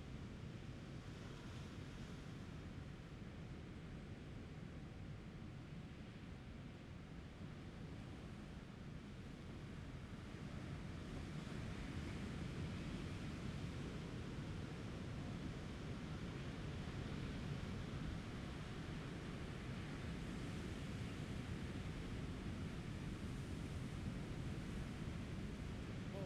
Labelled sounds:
Grey Petrel (Procellaria cinerea)
- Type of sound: song